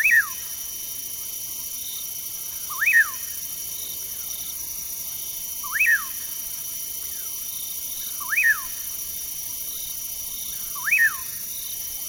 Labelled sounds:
Pauraque (Nyctidromus albicollis)
- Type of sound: song